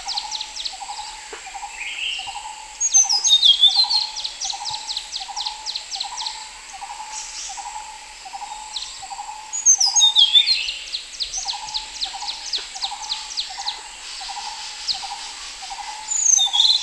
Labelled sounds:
Blue-throated Blue Flycatcher (Cyornis rubeculoides)